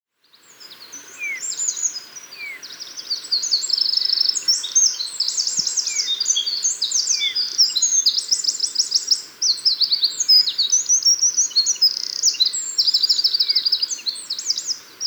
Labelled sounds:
Eurasian Wren (Troglodytes troglodytes)
- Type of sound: song
- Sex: male
- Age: adult
- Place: Stange, Hedmark, Norway
- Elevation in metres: 150
- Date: 2020-02-24 08:51